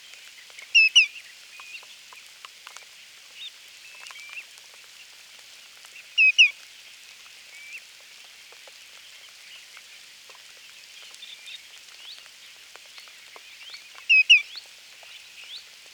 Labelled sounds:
Common Greenshank (Tringa nebularia)
- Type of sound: call
- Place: Nordfriesland (near Tönning), Schleswig-Holstein, Germany
- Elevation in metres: 0
- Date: 2023-08-24 18:30